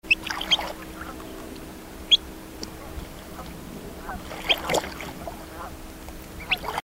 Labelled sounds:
Sanderling (Calidris alba)
- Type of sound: call
- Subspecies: rubida
- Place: Rankin Bottoms, White Pine, Tennessee, United States
- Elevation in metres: 300
- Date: 2012-09-04 12:00
- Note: A group of ten birds foraging at a muddy point. Recorded from a canoe hence the water sounds